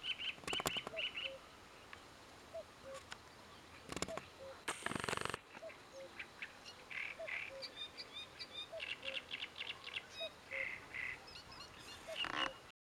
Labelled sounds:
Great Reed Warbler (Acrocephalus arundinaceus)
- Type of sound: song